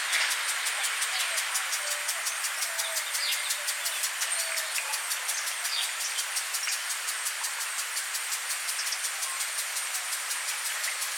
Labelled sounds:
Bronzed Cowbird (Molothrus aeneus)